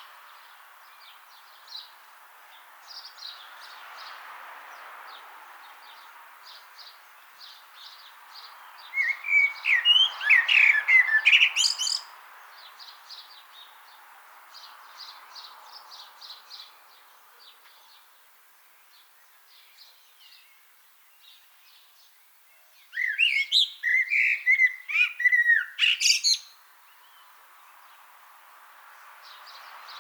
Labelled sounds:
Common Blackbird (Turdus merula)
- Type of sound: song